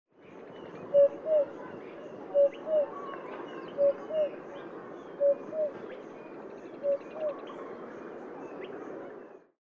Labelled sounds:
African Cuckoo (Cuculus gularis)
- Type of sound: song
- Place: Brufut, Kombo North, West Coast Region, Gambia
- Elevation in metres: 10
- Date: 2018-06-18 09:45